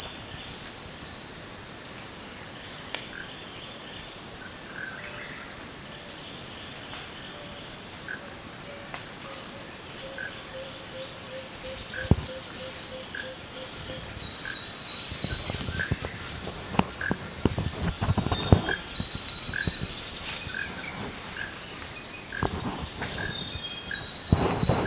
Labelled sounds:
West African Batis (Batis occulta)
- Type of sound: call
- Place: Djomo, Bayanga, Sangha-Mbare, Central African Republic
- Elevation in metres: 380
- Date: 2021-01-30 09:30